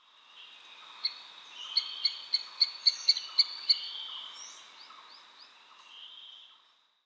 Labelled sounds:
Grey-capped Pygmy Woodpecker (Yungipicus canicapillus)
- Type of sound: call
- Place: Nam Kat Yorla Pa (waterfall road), Oudomxay, Laos
- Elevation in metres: 900
- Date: 2024-03-31 08:15
- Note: Short call series. Not sure what the prominent quavering sound is - suggestions welcome